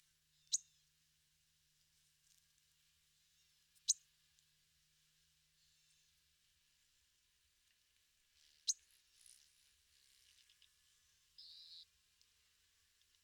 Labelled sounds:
Virginia's Warbler (Leiothlypis virginiae)
- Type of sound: call
- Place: San Pablo Etla, San Pablo Etla, Oaxaca, Mexico
- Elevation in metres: 1700
- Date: 2020-12-05 11:30